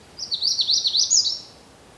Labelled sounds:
Magnolia Warbler (Setophaga magnolia)
- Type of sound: song
- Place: Forests for the World, Canada
- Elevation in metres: 800
- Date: 2022-06-04 07:30